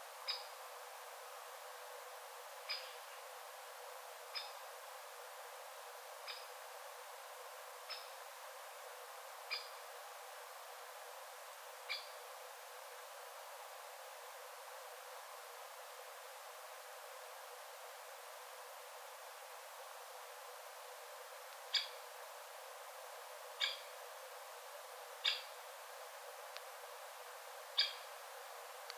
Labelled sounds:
Great Spotted Woodpecker (Dendrocopos major)
- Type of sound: alarm call